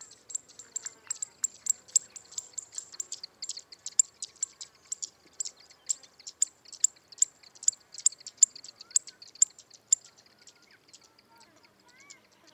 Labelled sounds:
Madagascar Cisticola (Cisticola cherina)
- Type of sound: song